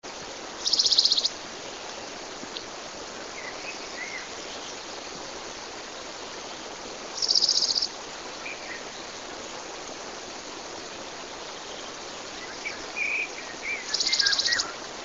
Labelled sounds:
Western Bonelli's Warbler (Phylloscopus bonelli)
- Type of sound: song
- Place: Domaine du Rey, Lignairolles, France
- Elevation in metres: 225
- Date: 2008-05-20
- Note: In mixed oak forest